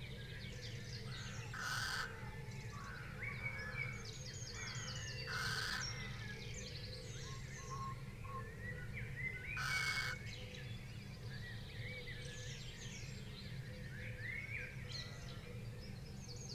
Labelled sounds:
Little Owl (Athene noctua)
- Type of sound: call